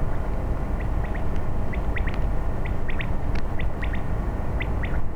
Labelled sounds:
Common Quail (Coturnix coturnix)
- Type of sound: nocturnal flight call
- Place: Fléron, Liège, Wallonie, Belgium
- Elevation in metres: 200
- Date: 2022-05-02 03:36